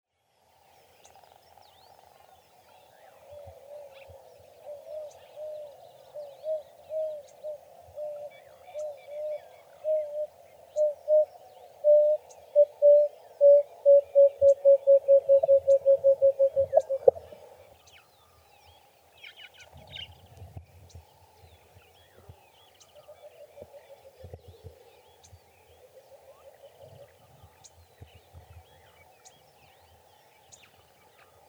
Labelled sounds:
Emerald-spotted Wood Dove (Turtur chalcospilos)
- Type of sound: Call
- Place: Ikoma, Mara, Tanzania
- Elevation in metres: 1200
- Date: 2011-11-16 07:02